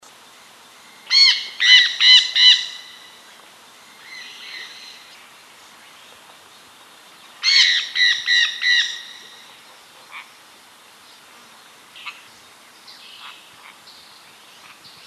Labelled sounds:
Jandaya Parakeet (Aratinga jandaya)
- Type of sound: call
- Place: Usina Cachoeira, Maceió, Alagoas, Brazil
- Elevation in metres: 100
- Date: 2004-03-14 9:15
- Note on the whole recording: DCB 469-13